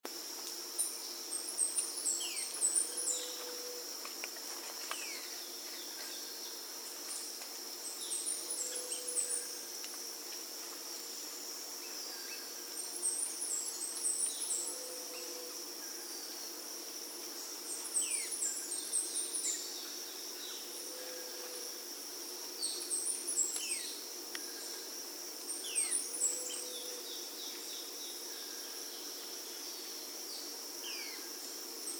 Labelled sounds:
Orange-billed Sparrow (Arremon aurantiirostris)
- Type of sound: song
- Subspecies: aurantiirostris
- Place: Carara NP, Puntarenas Prov., Costa Rica
- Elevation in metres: 100
- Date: 2001-03-28 7:35